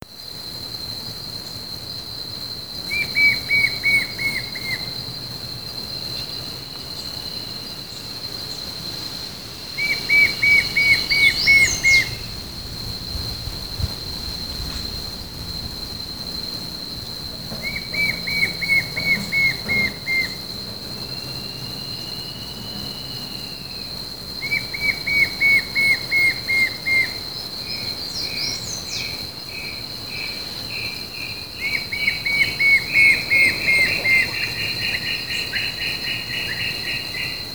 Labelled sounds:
White-shouldered Fire-eye (Pyriglena leucoptera)
- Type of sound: song
- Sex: male
- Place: Candelaria, Misiones, Argentina
- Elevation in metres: 220
- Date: 2015-06-06 07:30
- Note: El individuo posaba a media en el límite del sotobosque. Se presentaba vocalizando oculto detrás del follaje,Aproximadamente a 5 metros de altura al costado del camino de ingreso al Parque Provincial Teyú cuaré, sur de Misiones, Argentina